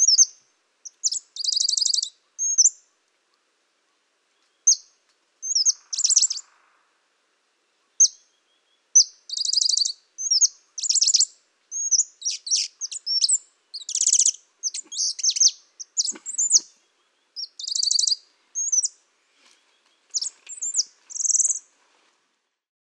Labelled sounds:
Yellow-bellied Fantail (Chelidorhynx hypoxanthus)
- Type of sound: song and call